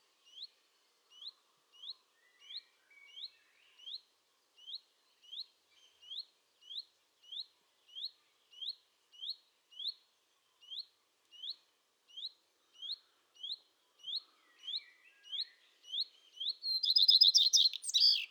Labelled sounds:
Common Redstart (Phoenicurus phoenicurus)